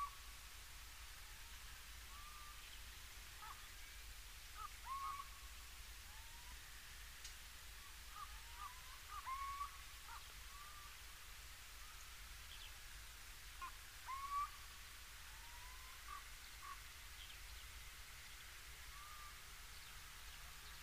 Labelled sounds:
Little Owl (Athene noctua)